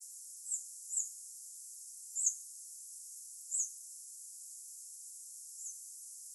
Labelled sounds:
Hawfinch (Coccothraustes coccothraustes)
- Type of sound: call
- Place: Siebentischwald, Augsburg, Bavarian Swabia, Bavaria, Germany
- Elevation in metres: 500
- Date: 2015-01-06 10:30